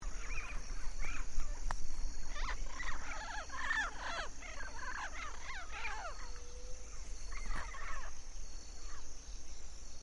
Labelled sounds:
Turquoise-fronted Amazon (Amazona aestiva)
- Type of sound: flight call
- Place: Pantanal Wildlife Center, MT, Brazil
- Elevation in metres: 110
- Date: 2011-09-02 17:35
- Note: Flight calls from a somewhat distant flock. Habitat is tropical deciduous woodland